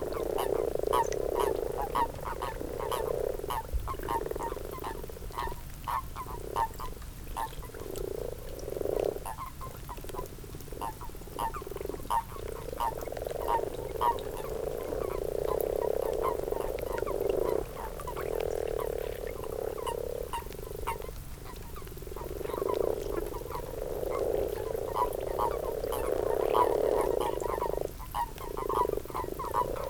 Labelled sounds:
Common Frog (Rana temporaria)
- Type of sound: advertisement call